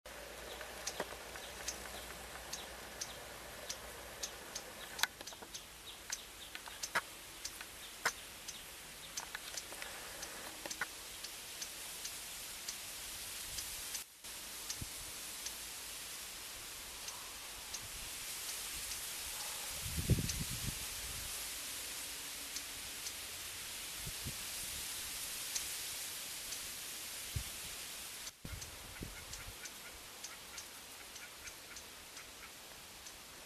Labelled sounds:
Savi's Warbler (Locustella luscinioides)
- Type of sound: alarm call
- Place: Colfiorito Regional Park, Umbria Region, Italy
- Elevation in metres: 750
- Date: 2014-09-06 12:00
- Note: An individual alarmed in the reedbed